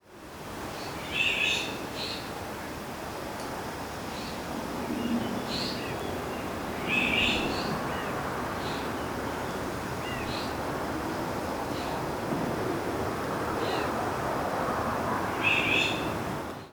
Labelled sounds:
Eurasian Golden Oriole (Oriolus oriolus)
- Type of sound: call
- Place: Ribeira da Assêca - Ponte São Domingos, Tavira, Faro, Portugal
- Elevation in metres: 10
- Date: 2020-07-21 08:36